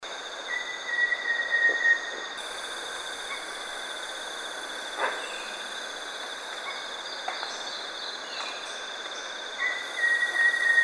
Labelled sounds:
Banded Yellow Robin (Gennaeodryas placens)
- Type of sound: song
- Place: Keki Lodge area, Madang Province, Papua New Guinea
- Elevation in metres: 850
- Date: 2015-08-15 13:08